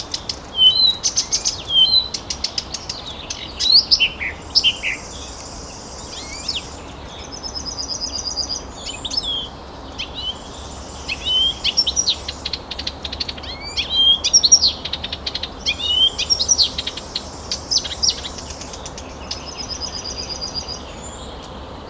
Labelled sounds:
Blyth's Reed Warbler (Acrocephalus dumetorum)
- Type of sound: song